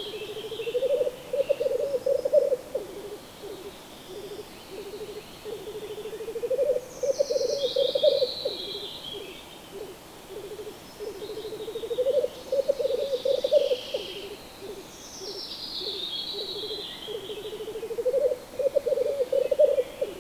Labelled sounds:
Black Grouse (Lyrurus tetrix)
- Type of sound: song